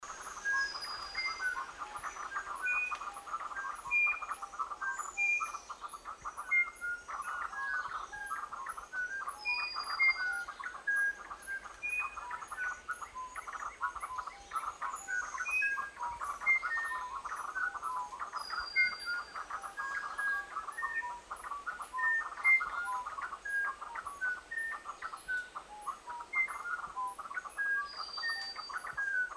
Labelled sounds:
Song Wren (Cyphorhinus phaeocephalus)
- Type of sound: call, song
- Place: Panama Altos del Torreón, Altos de Cerro Azul, Panama
- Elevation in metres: 800
- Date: 2011-05-10